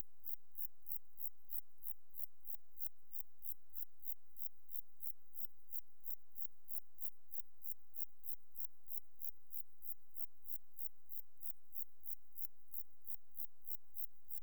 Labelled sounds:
Basque Bush-cricket (Zeuneriana abbreviata)
- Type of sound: calling song